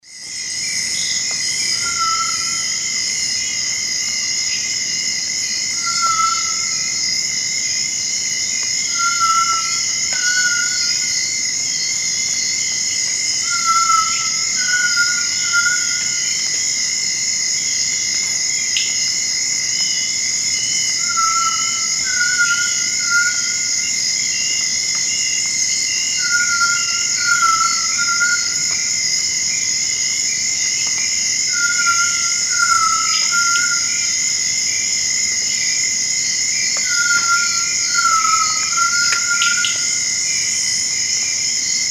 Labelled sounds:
Tawny-faced Quail (Rhynchortyx cinctus)
- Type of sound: song
- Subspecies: australis
- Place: Esmeraldas: right bank Rio Santiago, above Estero Pote 7 km E Playa de Oro, Ecuador
- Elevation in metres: 330
- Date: 1999-10-21 18:17